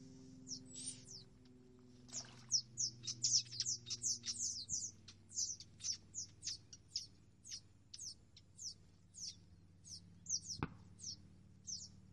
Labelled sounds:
Black-headed Weaver (Ploceus melanocephalus)